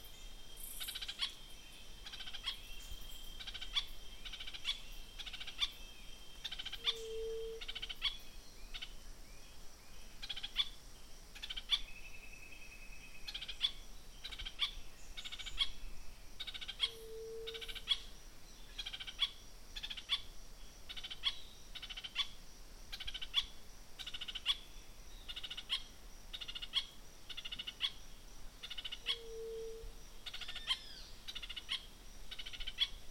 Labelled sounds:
Rufous-capped Spinetail (Synallaxis ruficapilla)
- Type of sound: song